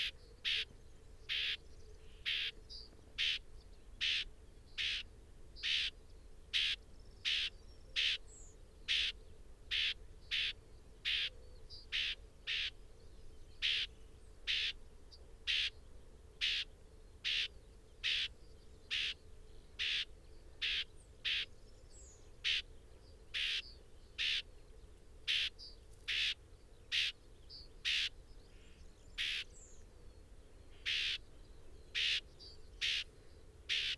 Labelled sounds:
Common Whitethroat (Curruca communis)
- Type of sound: call